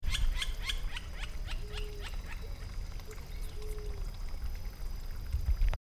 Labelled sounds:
Green-barred Woodpecker (Colaptes melanochloros)
- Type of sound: call
- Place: Iporá, State of Goiás, Brazil
- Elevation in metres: 600
- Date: 2015-04-27 07:52